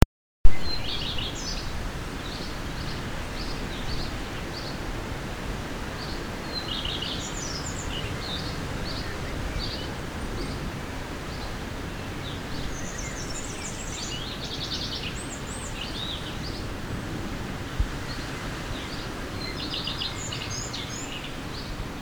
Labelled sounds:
Common Redstart (Phoenicurus phoenicurus)
- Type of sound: song
- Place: Mecklenburg-Vorpommern (near Stolpe an der Peene), Mecklenburg-Vorpommern, Germany
- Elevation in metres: 10
- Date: 2017-05-24 12:30
- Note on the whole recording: In trees in village. Farmland and wetland nearby